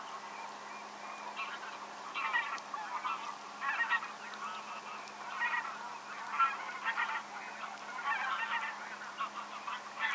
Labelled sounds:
Tundra Bean Goose (Anser serrirostris)
- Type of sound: call, flight call
- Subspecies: serrirostris
- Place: Arrondissement de Sarrebourg-Château-Salins (near Tarquimpol), Moselle, Grand Est, France
- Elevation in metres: 220
- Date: 2023-02-11 16:00